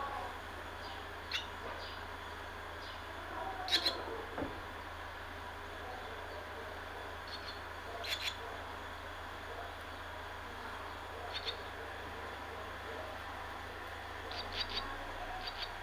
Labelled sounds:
Barn Swallow (Hirundo rustica)
- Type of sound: begging call